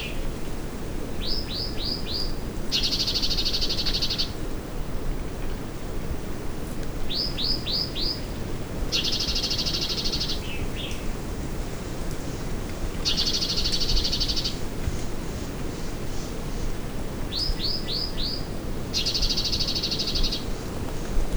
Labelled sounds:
Mangrove Vireo (Vireo pallens)
- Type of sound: call